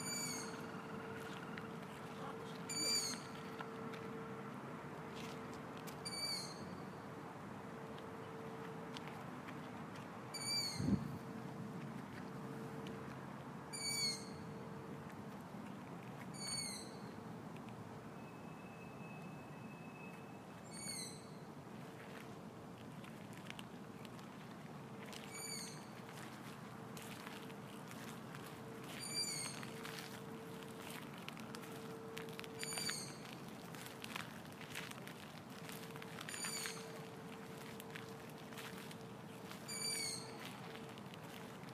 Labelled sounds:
Long-eared Owl (Asio otus)
- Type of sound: begging call
- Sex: female
- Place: Dnipropetrovs'ka city council (near Dnipropetrovs'k), Dnipropetrovsk Oblast, Ukraine
- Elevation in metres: 60
- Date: 2016-05-18 21:00